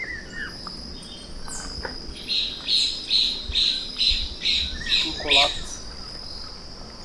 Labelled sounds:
Pale-browed Treehunter (Cichlocolaptes leucophrus)
- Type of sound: song
- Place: Angra dos Reis, Angra dos Reis, Rio de Janeiro, Brazil
- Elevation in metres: 20
- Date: 2016-12-20 07:30